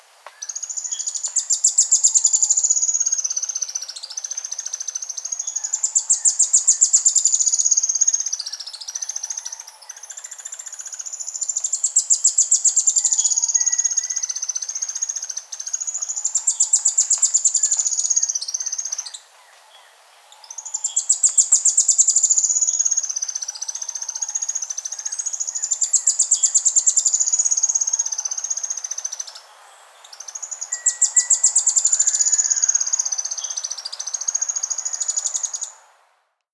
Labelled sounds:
Red-faced Spinetail (Cranioleuca erythrops)
- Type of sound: song
- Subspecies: erythrops
- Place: Septimo Paraiso, Mindo, Pichincha, Ecuador
- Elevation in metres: 1400
- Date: 2017-09-22 09:00